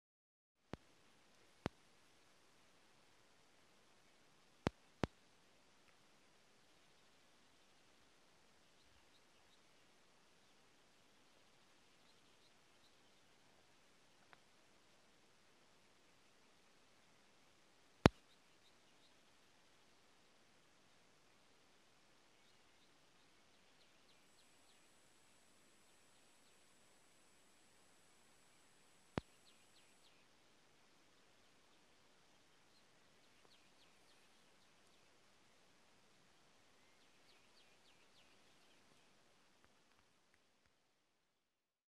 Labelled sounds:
Sombre Tit (Poecile lugubris)
- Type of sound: song
- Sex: male
- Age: adult
- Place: Akseki, Antalya, Turkey
- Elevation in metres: 1200
- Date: 2017-03-28 08:22